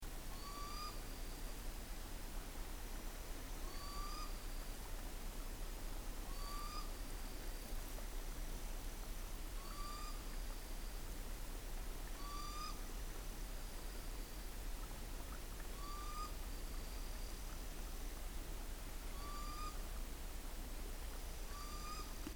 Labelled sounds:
Morepork (Ninox novaeseelandiae)
- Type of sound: call
- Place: Tawharanui Peninsula, Auckland, Auckland, New Zealand
- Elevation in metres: 20
- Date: 2015-10-17 23:00